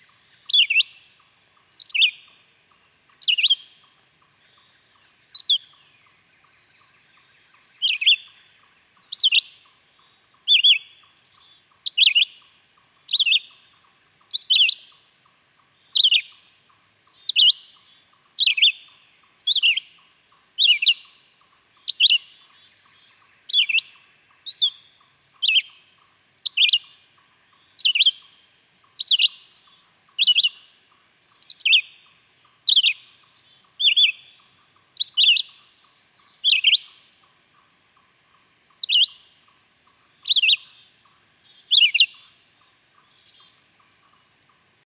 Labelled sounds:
Red-eyed Vireo (Vireo olivaceus)
- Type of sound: song